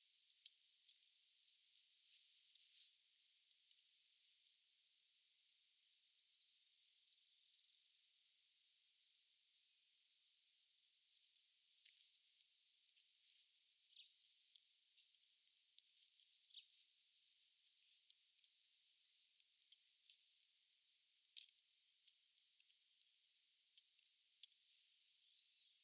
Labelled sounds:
White-crested Tyrannulet (Serpophaga subcristata)
- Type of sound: song